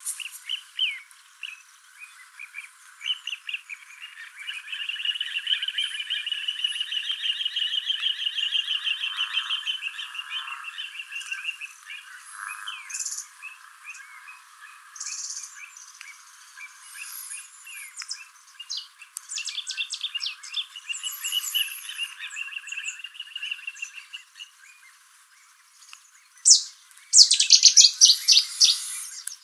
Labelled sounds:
Little Ringed Plover (Charadrius dubius)
- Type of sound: call
- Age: adult
- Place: Vega de Granada (near Chauchina), Granada, Andalusia, Spain
- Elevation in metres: 550
- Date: 2021-07-11 07:20